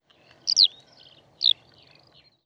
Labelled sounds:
Eurasian Skylark (Alauda arvensis)
- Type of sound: flight call
- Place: Djäkneböle, Umeå, Västerbottens län, Sweden
- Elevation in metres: 40
- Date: 2021-04-07 13:00